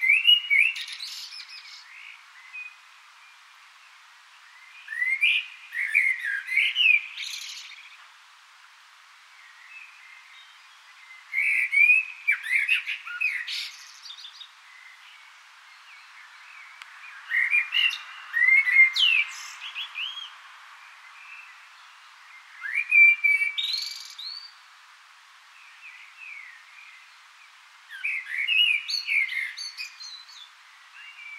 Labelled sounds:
Common Blackbird (Turdus merula)
- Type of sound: song